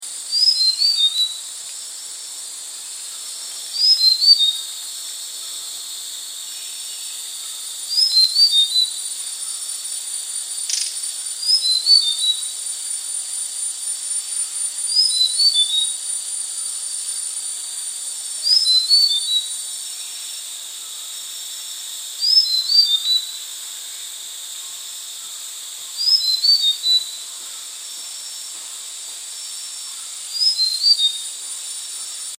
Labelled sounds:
Bornean Blue Flycatcher (Cyornis superbus)
- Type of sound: call, song
- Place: Danum Valley Field Centre, Danum Valley, Sabah, Borneo, Malaysia